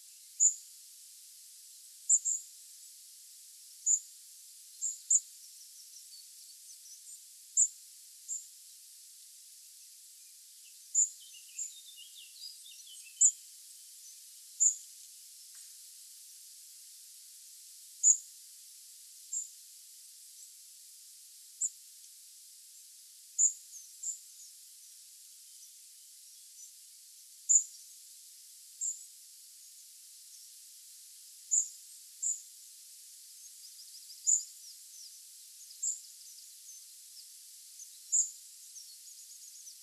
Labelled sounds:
Eurasian Wren (Troglodytes troglodytes)
- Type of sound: begging call